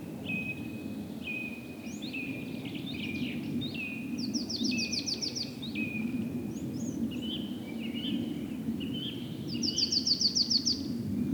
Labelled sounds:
Marsh Tit (Poecile palustris)
- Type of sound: song